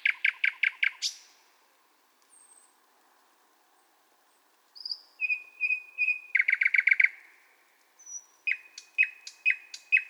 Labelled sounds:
Common Nightingale (Luscinia megarhynchos)
- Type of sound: song